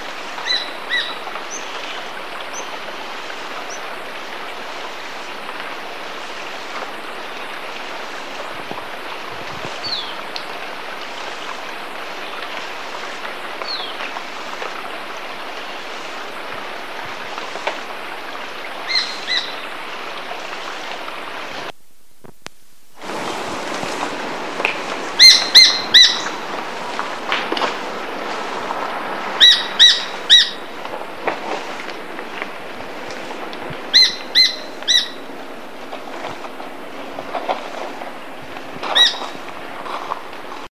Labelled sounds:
Black-billed Treehunter (Thripadectes melanorhynchus)